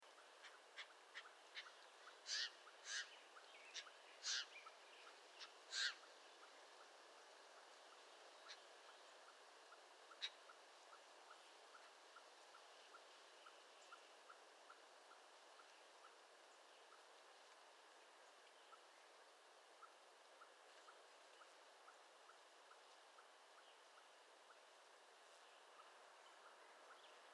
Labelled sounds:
Steller's Jay (Cyanocitta stelleri)
- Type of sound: call
- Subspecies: macrolopha
- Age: adult
- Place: Twilight Campground, Pinaleno Mountains, Graham County, Arizona, United States
- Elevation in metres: 2300
- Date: 2020-06-11 17:21
- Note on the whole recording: single bird with quiet calls at the start then louder rasps, working its way up a Douglas Fir; C. s. diademata of Phillips et al